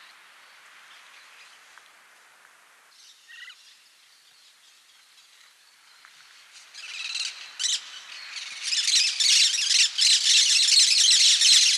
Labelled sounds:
Cliff Parakeet (Myiopsitta luchsi)